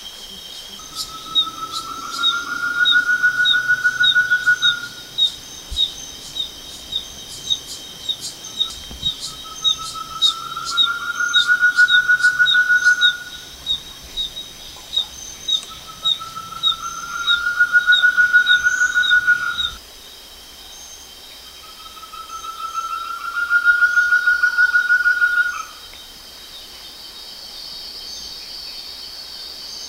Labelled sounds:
Black-headed Antthrush (Formicarius nigricapillus)
- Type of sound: song